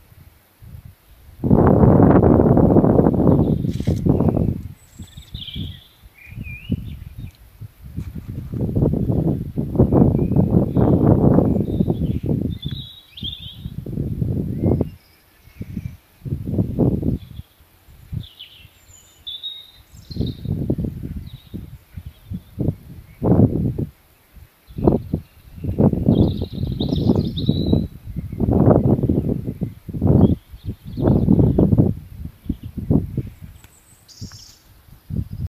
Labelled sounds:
European Robin (Erithacus rubecula)